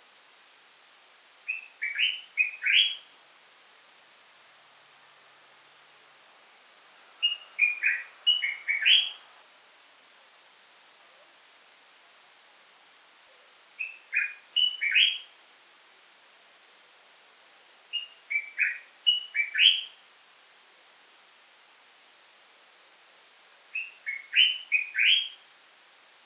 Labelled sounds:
Common Bulbul (Pycnonotus barbatus)
- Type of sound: song